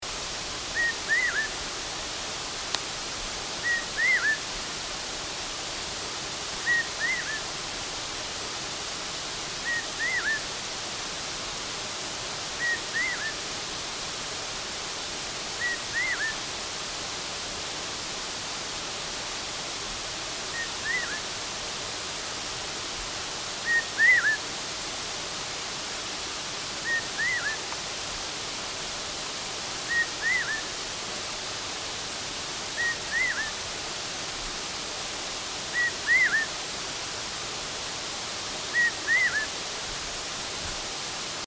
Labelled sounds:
Large Hawk-Cuckoo (Hierococcyx sparverioides)
- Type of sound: song
- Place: Beijing, Beijing, China
- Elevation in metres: 190
- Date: 2022-05-18 00:00